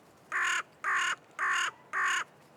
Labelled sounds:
Carrion Crow (Corvus corone)
- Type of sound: call
- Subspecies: corone
- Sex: female
- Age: adult
- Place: Jardin des Plantes, Paris, Paris, Île-de-France, France
- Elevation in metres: 40
- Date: 2019-12-14 16:30
- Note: W003 (nesting female) in territorial display. Distance: <3m Equipment: Tascam DR-100mkIII + Sennheiser ME66/K6 + Rycote Super Softie Edits: none